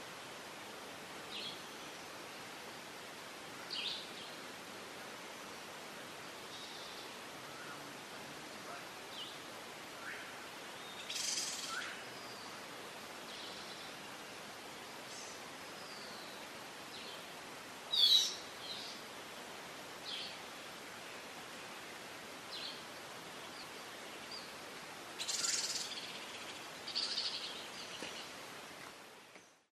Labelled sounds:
Chivi Vireo (Vireo chivi)
- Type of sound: call